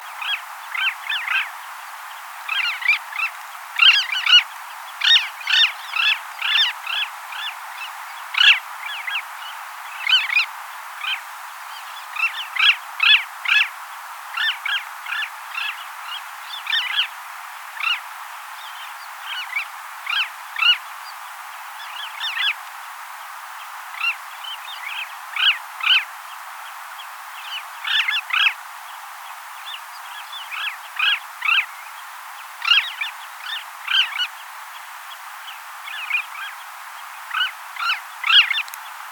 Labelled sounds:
Long-tailed Jaeger (Stercorarius longicaudus)
- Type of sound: alarm call
- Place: Sandfjordelva, Varanger Peninsula, Norway
- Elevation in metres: 40
- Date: 2011-07-25 21:00
- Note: Pair attacking Red Fox